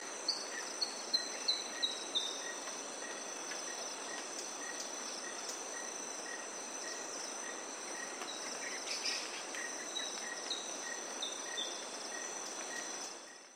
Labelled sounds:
Olive Sunbird (Cyanomitra olivacea)
- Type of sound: song
- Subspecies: cephaelis
- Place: Mikongo, Lope, Ogooué-Ivindo, Gabon
- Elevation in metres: 420
- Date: 2022-10-27 07:30